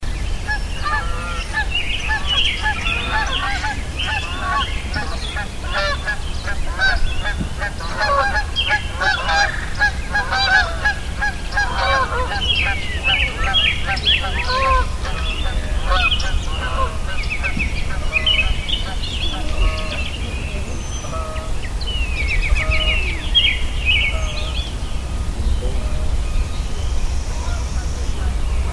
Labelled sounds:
Canada Goose (Branta canadensis)
- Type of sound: call, flight call
- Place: Croton Point Park, Croton-on-Hudson, Westchester County, New York, United States
- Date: 2014-05-03 06:00
- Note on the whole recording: Small group